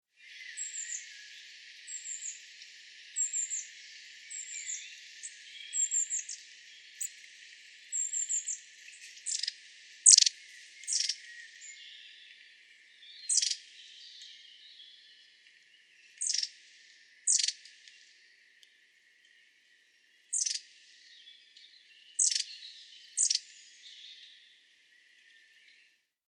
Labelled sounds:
Long-tailed Tit (Aegithalos caudatus)
- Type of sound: call
- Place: Heidebos, Moerbeke, Oost-Vlaanderen, Belgium
- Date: 2007-05-01 09:45